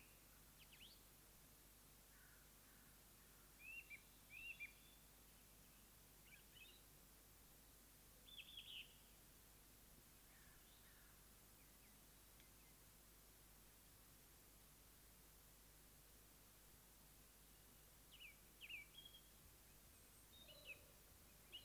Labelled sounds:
Song Thrush (Turdus philomelos)
- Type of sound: song